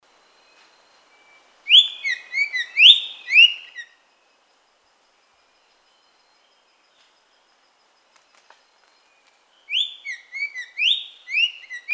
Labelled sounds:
Brown Fantail (Rhipidura drownei)
- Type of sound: song
- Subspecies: ocularis
- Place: Chupukama Ridge Guadalcanal 1400m, Solomon Islands
- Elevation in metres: 1450
- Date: 2015-09-13 07:33
- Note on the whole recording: Same bird as XC283839, XC283841 [Thanks to AMNH for allowing me to join their CEPF-funded expedition]